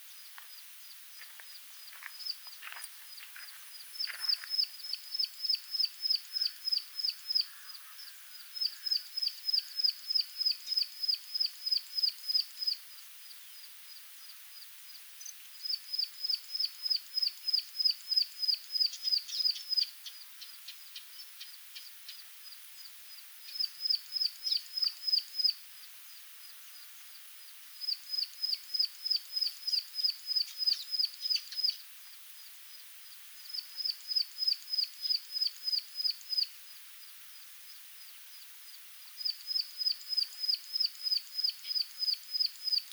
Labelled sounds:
River Prinia (Prinia fluviatilis)
- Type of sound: song